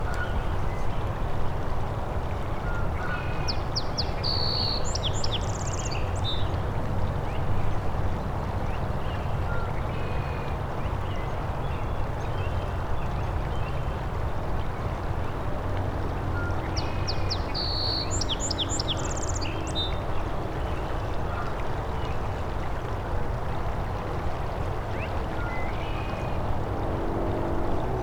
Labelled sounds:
Song Sparrow (Melospiza melodia)
- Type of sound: song
- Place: Environmental Learning Center, Fort Collins, Larimer Cty., Colorado, United States
- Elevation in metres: 1488
- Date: 2012-04-10 08:27
- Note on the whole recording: singing from 10 ft up a leafless tree near the Poudre River